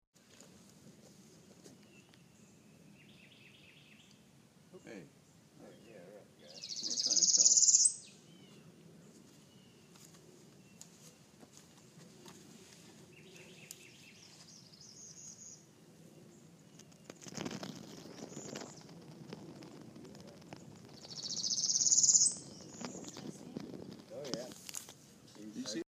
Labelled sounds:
Northern Parula (Setophaga americana)
- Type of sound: song
- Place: Lake Charlotte, Chambers County, Texas, United States
- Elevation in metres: 10
- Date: 2015-04-16 10:30
- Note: Bird was about 20ft away in a cypress tree amongst a large cypress bog surrounding the lake, perfect breeding habitat